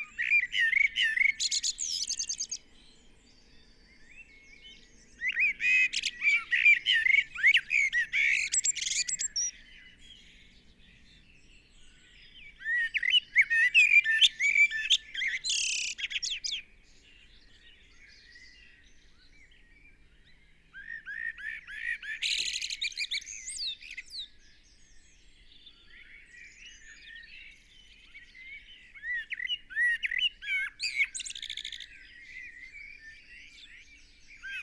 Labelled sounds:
Common Blackbird (Turdus merula)
- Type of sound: song